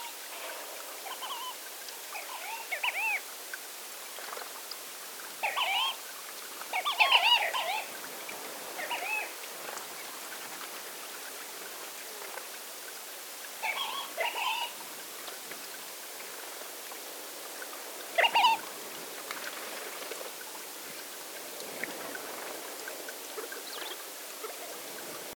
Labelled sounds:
Namaqua Sandgrouse (Pterocles namaqua)